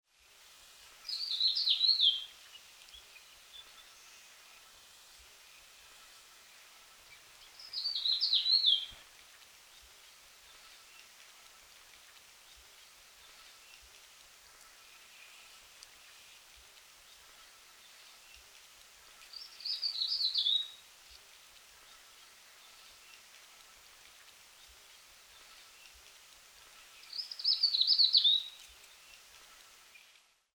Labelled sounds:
Green Crombec (Sylvietta virens)
- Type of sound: song
- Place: Sempaya, Semuliki National Park, Bundibugyo, Western Region, Uganda
- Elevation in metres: 700
- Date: 2015-03-08 13:46
- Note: One individual singing from an isolated tree. Habitat: grassland, secondary evergreen forest